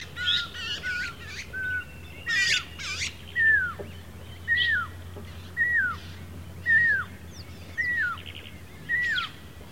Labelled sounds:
Pearl-spotted Owlet (Glaucidium perlatum)
- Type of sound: song
- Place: Ndutu, Tanzania
- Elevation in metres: 1600
- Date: 2011-11-24 02:30